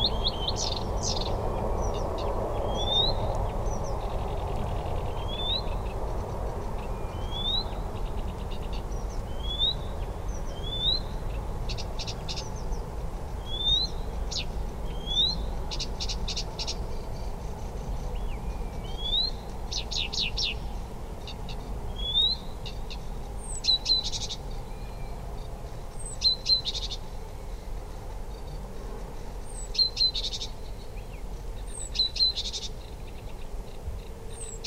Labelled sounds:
Blyth's Reed Warbler (Acrocephalus dumetorum)